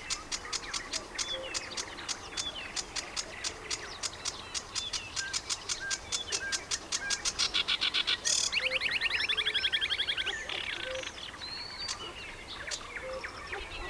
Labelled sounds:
Sedge Warbler (Acrocephalus schoenobaenus)
- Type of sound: song